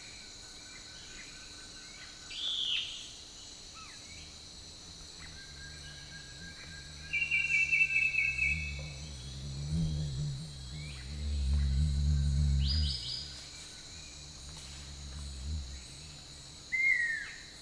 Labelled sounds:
Lawrence's Thrush (Turdus lawrencii)